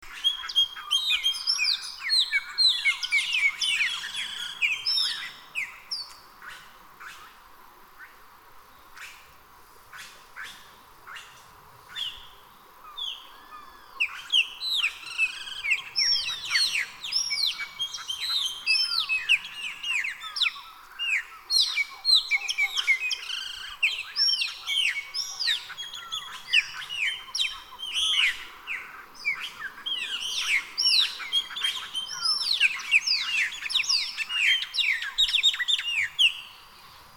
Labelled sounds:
Chopi Blackbird (Gnorimopsar chopi)
- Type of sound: song
- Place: Santa Cruz Cabrália, Santa Cruz Cabrália, Bahia, Brazil
- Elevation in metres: 10
- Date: 2017-08-14 14:00
- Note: FCF2275 - Fonoteca Casa da Floresta